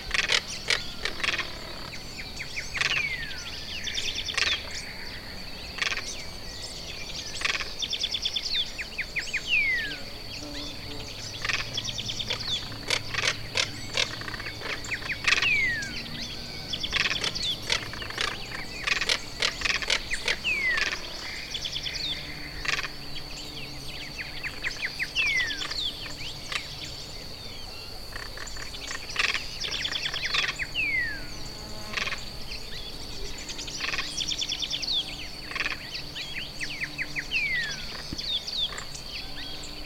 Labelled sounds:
Crested Caracara (Caracara plancus)
- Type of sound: call